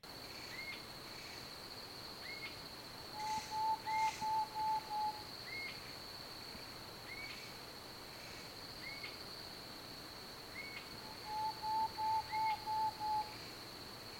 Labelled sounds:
Thrush-like Antpitta (Myrmothera campanisona)
- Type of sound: song
- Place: Meta, Cabuyaro, Colombia
- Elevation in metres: 488
- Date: 1994-10-24